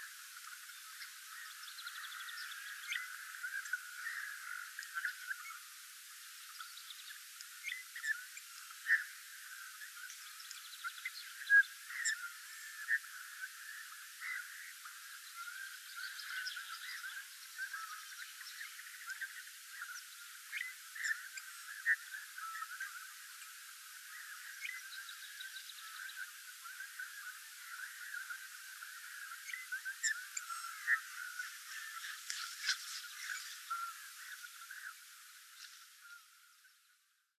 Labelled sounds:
Eurasian Bullfinch (Pyrrhula pyrrhula)